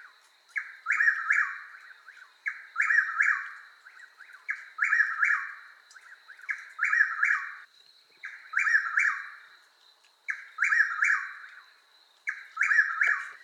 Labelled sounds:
Chuck-will's-widow (Antrostomus carolinensis)
- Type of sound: song